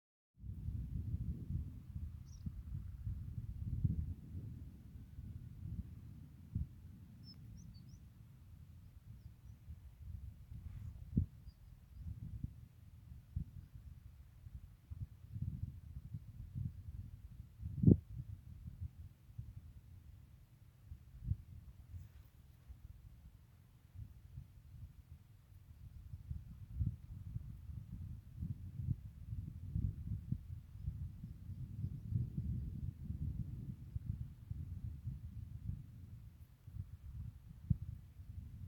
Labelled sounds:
Horned Lark (Eremophila alpestris)
- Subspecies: peregrina
- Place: Toca, Boyacá, Colombia
- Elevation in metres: 2700
- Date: 2017-08-15 09:30